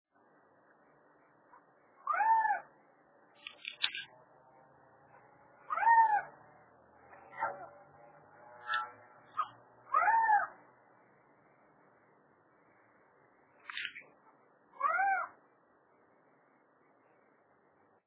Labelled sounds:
Burrowing Owl (Athene cunicularia)
- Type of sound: song
- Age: adult
- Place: Esperanza, Departamento Las Colonias, Santa Fe, Argentina
- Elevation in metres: 40
- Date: 2011-07-06 18:30